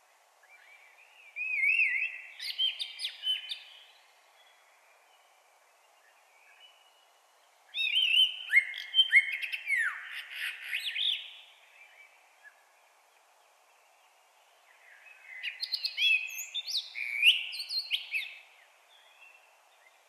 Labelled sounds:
Chinese Blackbird (Turdus mandarinus)